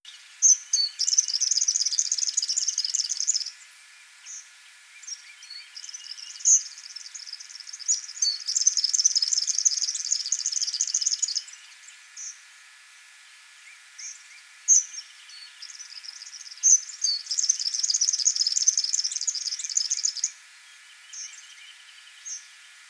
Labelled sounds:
Eastern Double-collared Sunbird (Cinnyris mediocris)
- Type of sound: song
- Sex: male
- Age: adult
- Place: The Ark, Aberdare Forest, Nyeri County, Kenya
- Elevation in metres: 2300
- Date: 2019-07-13 07:00
- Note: Bird singing from low bush in montane forest. Recording extracted from video. Amplified and high pass filters applied to reduce lodge noise using Audacity